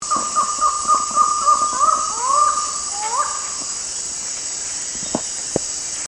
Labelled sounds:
Slaty-backed Forest Falcon (Micrastur mirandollei)
- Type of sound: call
- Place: Cristalino Jungle Lodge, Torre 1, Alta Floresta, State of Mato Grosso, Brazil
- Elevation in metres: 260
- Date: 2018-11-08 19:00
- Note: About 70ft away in terra firme